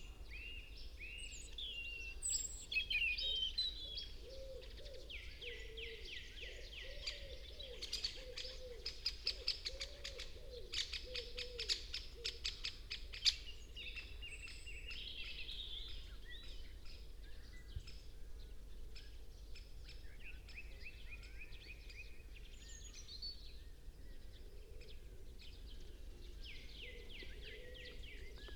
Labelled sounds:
Great Spotted Woodpecker (Dendrocopos major)
- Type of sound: call